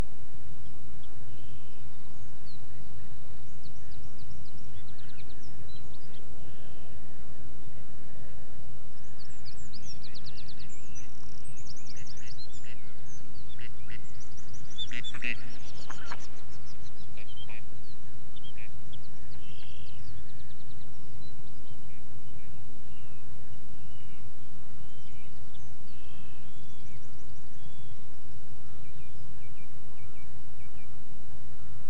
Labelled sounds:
Gadwall (Mareca strepera)
- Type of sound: call
- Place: Tacumshane, Wexford, County Wexford, Ireland
- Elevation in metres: 0
- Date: 2022-04-01 07:30